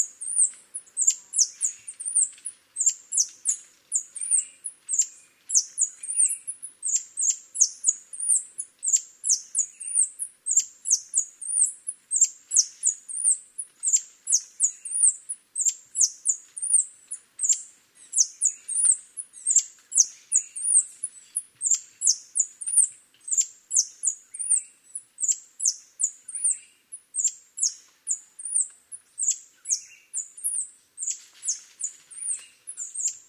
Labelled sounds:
Perija Brushfinch (Arremon perijanus)
- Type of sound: song